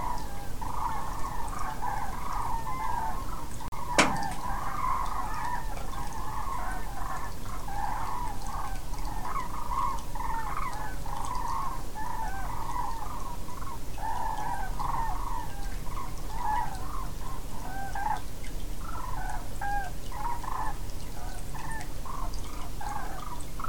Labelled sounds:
Common Crane (Grus grus)